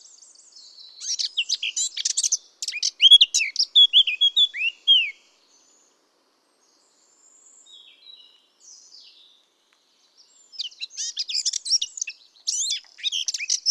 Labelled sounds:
Eurasian Blackcap (Sylvia atricapilla)
- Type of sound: song